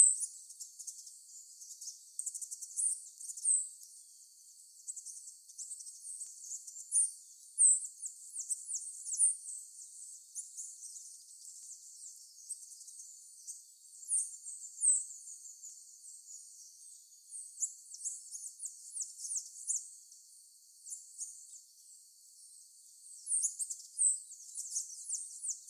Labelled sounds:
Rufous-tailed Hummingbird (Amazilia tzacatl)
- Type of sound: song